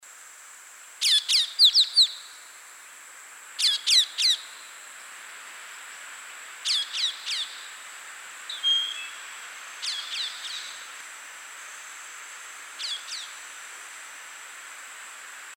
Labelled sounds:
Blue-rumped Parrot (Psittinus cyanurus)
- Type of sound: flight call
- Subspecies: pontius
- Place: North Siberut, Kepulauan Mentawai, West Sumatra, Indonesia
- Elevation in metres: 50
- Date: 2019-08-26 11:30